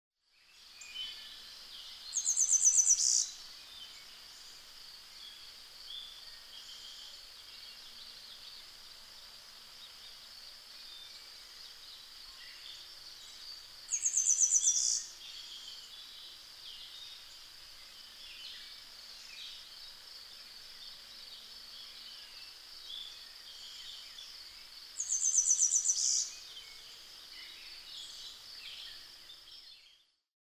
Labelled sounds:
Blue-winged Warbler (Vermivora cyanoptera)
- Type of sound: song
- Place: Skippack (near Collegeville), Montgomery County, Pennsylvania, United States
- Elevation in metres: 40
- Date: 2015-05-17 19:00